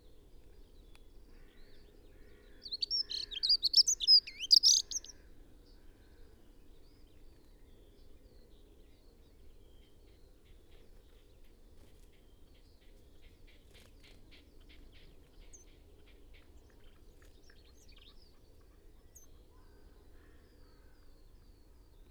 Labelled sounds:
Dunnock (Prunella modularis)
- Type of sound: song
- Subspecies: modularis
- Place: Ryedale District, (near Helperthorpe), North Yorkshire, England, United Kingdom
- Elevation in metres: 80
- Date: 2019-04-16 05:53